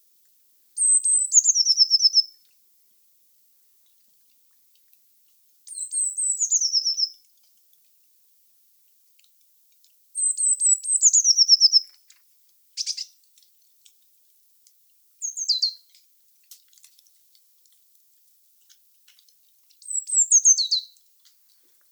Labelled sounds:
Eurasian Blue Tit (Cyanistes caeruleus)